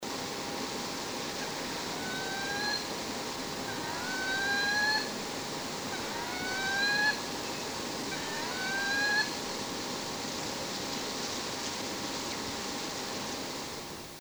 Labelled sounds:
Grey-breasted Mountain Toucan (Andigena hypoglauca)
- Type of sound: call
- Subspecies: lateralis
- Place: Huánuco: Carpish Tunnel, Peru
- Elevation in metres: 2760
- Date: 1983-08-13